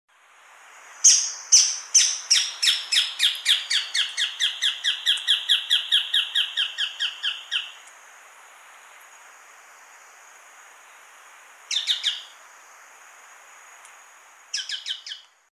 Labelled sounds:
Choco Tapaculo (Scytalopus chocoensis)
- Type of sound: call
- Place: Esmeraldas: 7 km WNW Lita, Ecuador
- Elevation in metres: 900